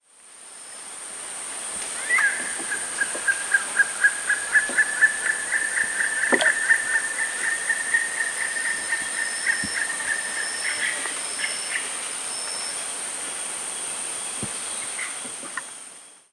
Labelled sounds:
Grey-headed Kite (Leptodon cayanensis)
- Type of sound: flight call, song
- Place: Matoury, Rivière du Tour de l'île, French Guiana
- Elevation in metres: 20
- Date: 2019-11-09 11:00